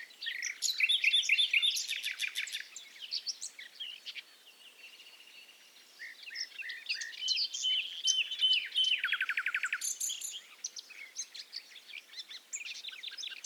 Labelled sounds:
Common Nightingale (Luscinia megarhynchos)
- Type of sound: song